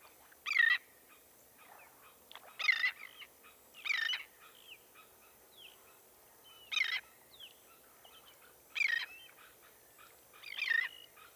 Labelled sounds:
Royal Tern (Thalasseus maximus)
- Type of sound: flight call